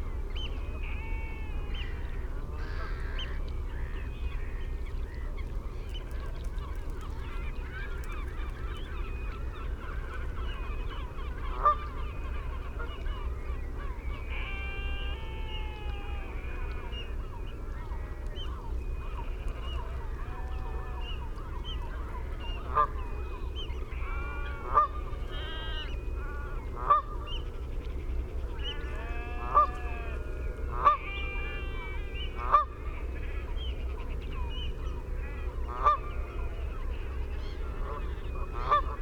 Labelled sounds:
Canada Goose (Branta canadensis)
- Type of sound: call